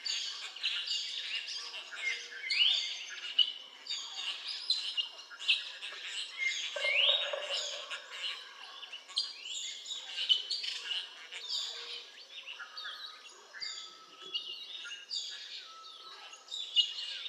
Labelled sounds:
Social Flycatcher (Myiozetetes similis)